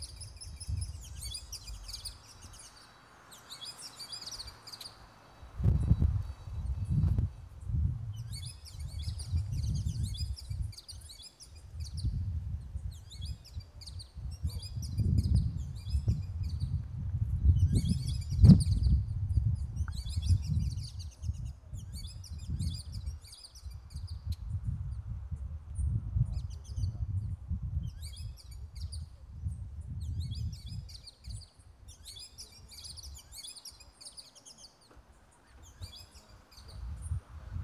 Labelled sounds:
Carib Grackle (Quiscalus lugubris)
- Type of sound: call, song
- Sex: male
- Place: Koolbaai, Sint Maarten, Netherlands
- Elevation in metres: 20
- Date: 2013-02-11 07:15